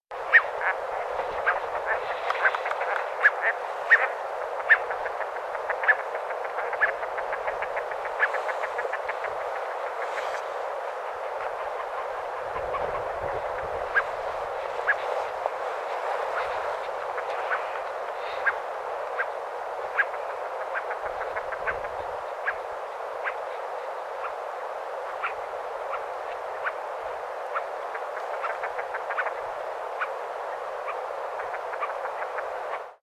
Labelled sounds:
Crested Duck (Lophonetta specularioides)
- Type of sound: call
- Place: Llanganuco lake area, Ancash, Peru
- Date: 2008-07-25 11:00
- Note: ID certainty 100%. (Archiv. tape 532 side A track 85 seq. A)